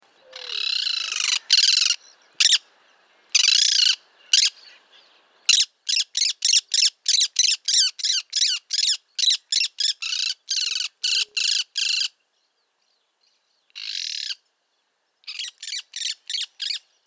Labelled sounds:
Cliff Parakeet (Myiopsitta luchsi)
- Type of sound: call
- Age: adult
- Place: Reserva Paraba Frente Roja (Armonia), Departamento de Cochabamba, Bolivia
- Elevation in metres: 1500
- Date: 2021-11-21 06:57
- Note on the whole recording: single bird perched on top of a small tree, taking of at the end; good trills, good, clean single calls